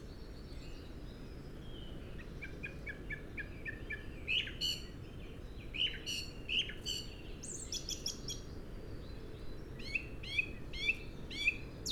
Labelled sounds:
Song Thrush (Turdus philomelos)
- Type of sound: song